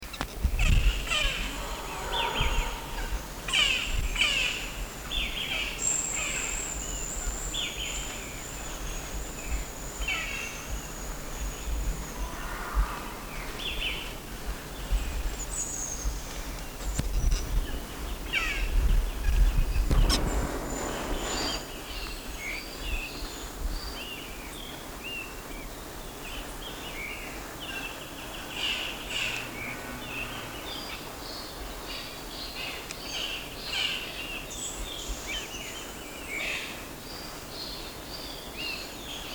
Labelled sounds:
Magellanic Woodpecker (Campephilus magellanicus)
- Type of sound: call
- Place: Puyehue National Park, about 10 km from Argentine border, Chile
- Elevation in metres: 1100
- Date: 2003-01-28